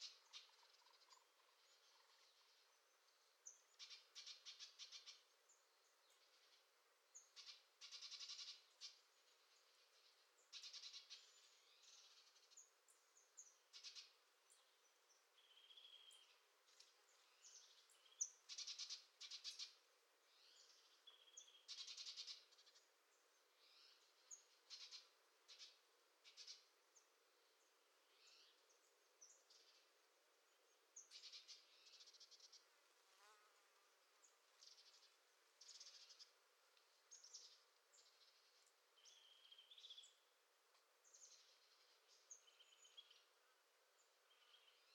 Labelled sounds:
Juniper Titmouse (Baeolophus ridgwayi)